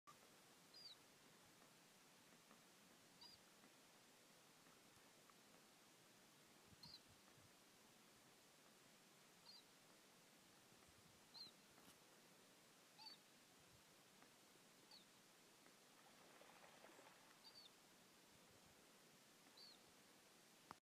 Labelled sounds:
Least Grebe (Tachybaptus dominicus)
- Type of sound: call
- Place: Bog Hole, Santa Cruz County, Arizona, United States
- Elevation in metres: 1500
- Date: 2015-12-18 08:00